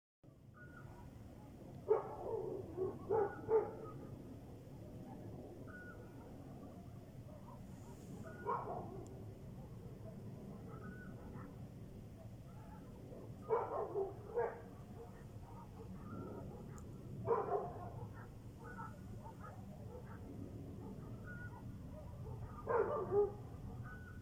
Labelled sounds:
Eurasian Scops Owl (Otus scops)
- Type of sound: call
- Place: Albeștii Pământeni, Comuna Albeștii de Argeș, Județul Argeș, Romania
- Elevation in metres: 492
- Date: 2021-04-21 23:30